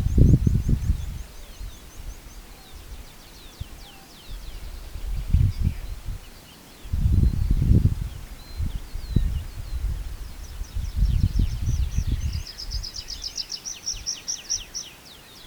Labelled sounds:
Tree Pipit (Anthus trivialis)
- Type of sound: song